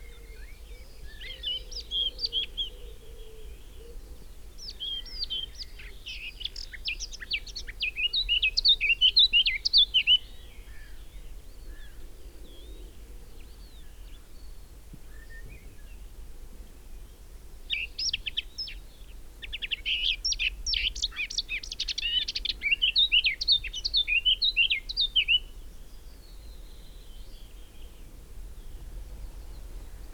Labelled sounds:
Eurasian Blackcap (Sylvia atricapilla)